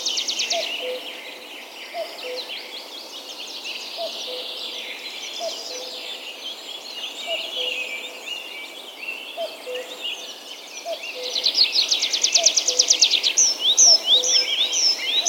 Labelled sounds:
Tree Pipit (Anthus trivialis)
- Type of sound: song